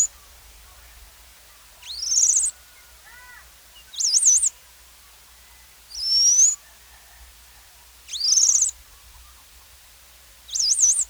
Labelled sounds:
Grey-winged Inca Finch (Incaspiza ortizi)
- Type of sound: song